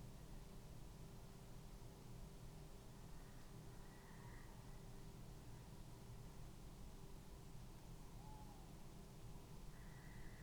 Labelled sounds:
Tawny Owl (Strix aluco)